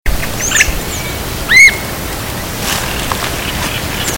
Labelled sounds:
Brown-crested Flycatcher (Myiarchus tyrannulus)
- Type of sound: song
- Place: Viçosa, Minas Gerais, Brazil
- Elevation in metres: 800
- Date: 2011-04-15 11:00